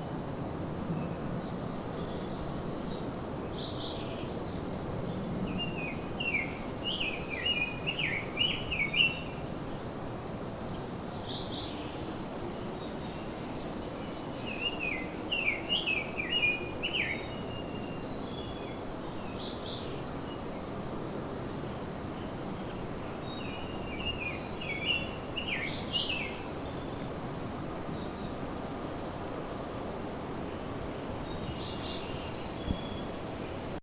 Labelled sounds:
Black-headed Grosbeak (Pheucticus melanocephalus)
- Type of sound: song